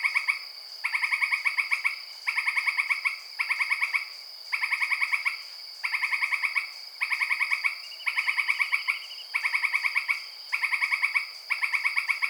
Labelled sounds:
White-crowned Tapaculo (Scytalopus atratus)
- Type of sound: song